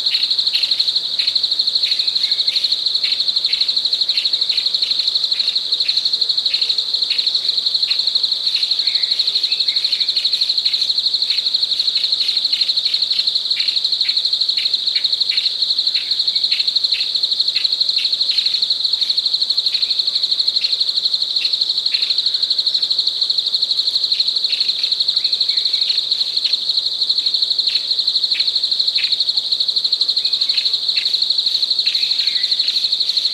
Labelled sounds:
Tanzanian Illadopsis (Illadopsis distans)